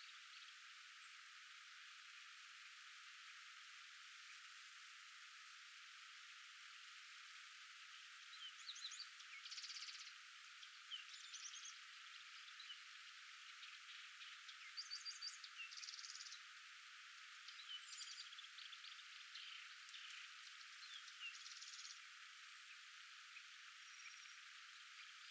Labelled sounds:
Grass Wren (Cistothorus platensis)
- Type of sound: song